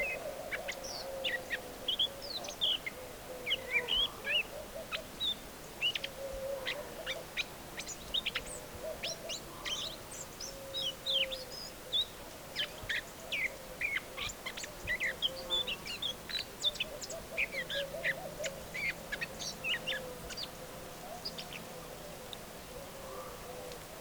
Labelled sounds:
Eurasian Blackcap (Sylvia atricapilla)
- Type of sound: subsong